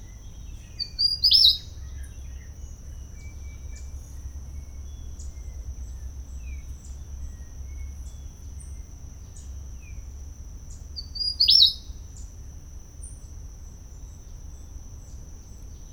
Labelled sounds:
Isthmian Wren (Cantorchilus elutus)
- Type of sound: song